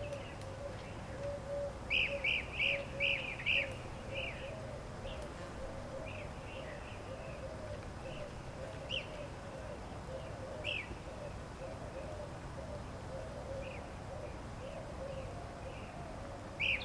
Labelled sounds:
Blue-cheeked Bee-eater (Merops persicus)
- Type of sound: call